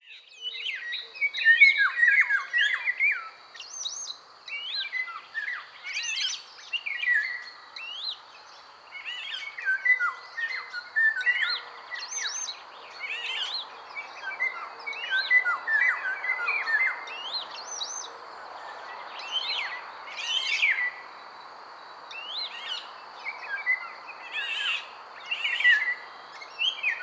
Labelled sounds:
Eurasian Golden Oriole (Oriolus oriolus)
- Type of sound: call, song
- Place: Saint-Vallier-de-Thiey, Alpes-Maritimes, Provence-Alpes-Côte d'Azur, France
- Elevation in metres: 800
- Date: 2015-05-09 09:00
- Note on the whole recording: A group of 4 displaying. High-pass filter (1250 Hz, 6dB)